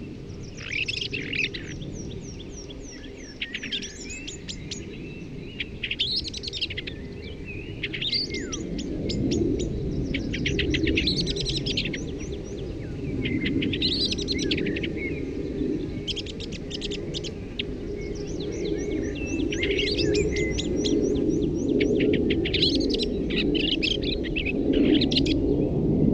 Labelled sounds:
Red-backed Shrike (Lanius collurio)
- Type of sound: song